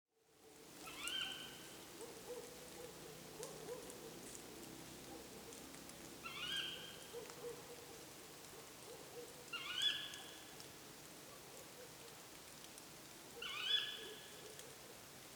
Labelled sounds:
Tawny Owl (Strix aluco)
- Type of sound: call
- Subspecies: willkonskii
- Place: Darkesh, Maneh Va Samalqan, North Khorasan Province, Iran
- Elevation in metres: 1600
- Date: 2022-04-29 23:00